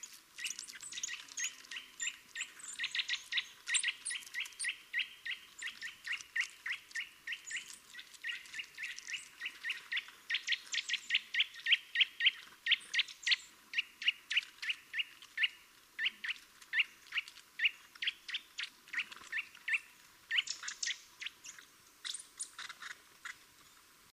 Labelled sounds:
Eurasian Nuthatch (Sitta europaea)
- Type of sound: call